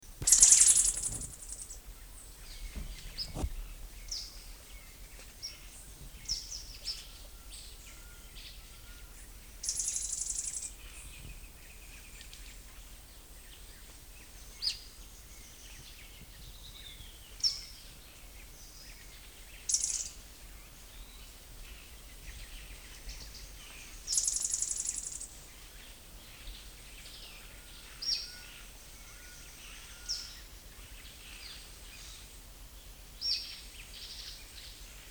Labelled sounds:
Ornate Stipplethroat (Epinecrophylla ornata)
- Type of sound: call
- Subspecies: hoffmannsi
- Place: Cristalino Jungle Lodge, MT, Brazil
- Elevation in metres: 240
- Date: 2004-05-10